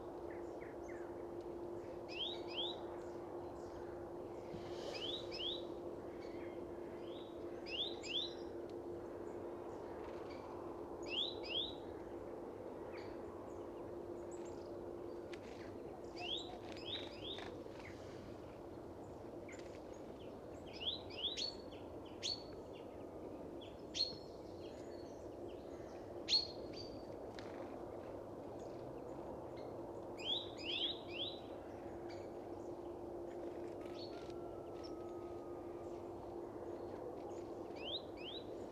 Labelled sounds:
Great Tit (Parus major)
- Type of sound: song
- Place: Arrondissement de Brest (near Trémaouézan), Finistere, Brittany, France
- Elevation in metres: 90
- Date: 2024-01-14 09:30